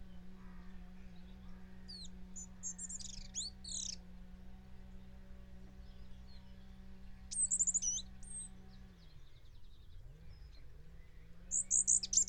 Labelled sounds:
Goldcrest (Regulus regulus)